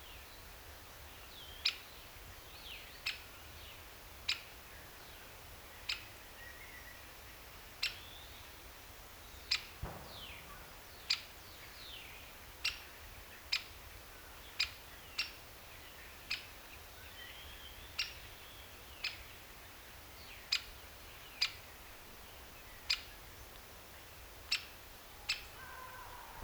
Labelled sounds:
Great Spotted Woodpecker (Dendrocopos major)
- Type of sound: song